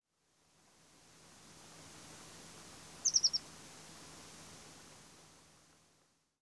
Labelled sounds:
Pechora Pipit (Anthus gustavi)
- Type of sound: call, flight call
- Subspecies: gustavi
- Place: Jiuduansha Wetland National Nature Reserve, Shanghai, China
- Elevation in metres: 0
- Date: 2023-09-08 04:39